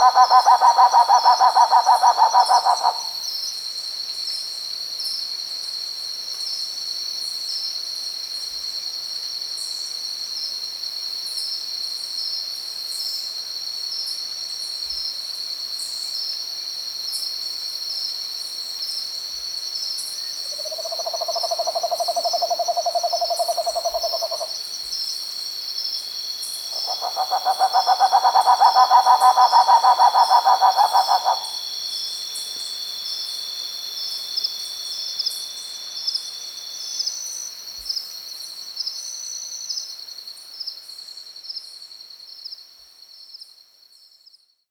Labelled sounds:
Long-tufted Screech Owl (Megascops sanctaecatarinae)
- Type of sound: song